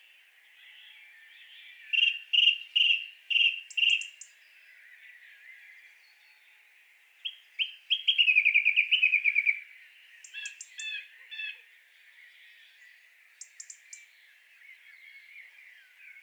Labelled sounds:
Song Thrush (Turdus philomelos)
- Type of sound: song